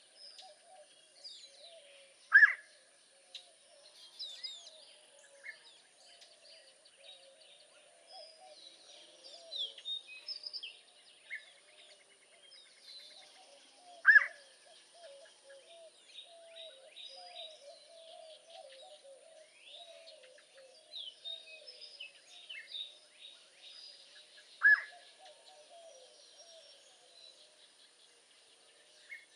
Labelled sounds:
Elegant Quail (Callipepla douglasii)